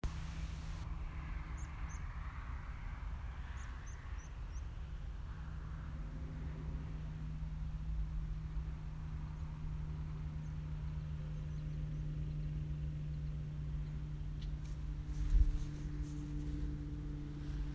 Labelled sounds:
Meadow Pipit (Anthus pratensis)
- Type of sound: flight call
- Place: Rottal-Inn (near Triftern), Niederbayern, Bayern, Germany
- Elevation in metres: 360
- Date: 2019-10-11 16:30